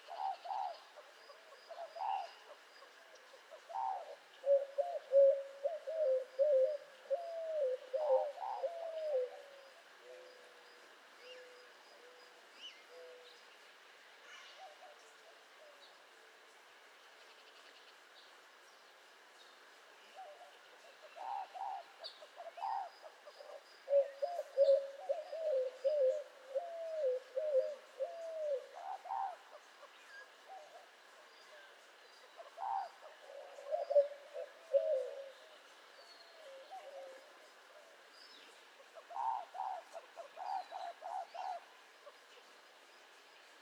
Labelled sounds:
Inca Dove (Columbina inca)